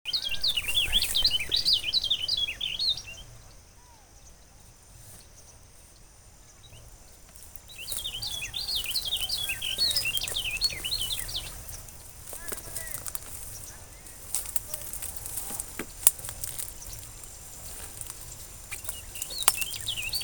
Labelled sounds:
Swamp Grass Babbler (Laticilla cinerascens)
- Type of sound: song
- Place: Darrang, Assam, India
- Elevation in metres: 50
- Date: 2020-10-15 04:00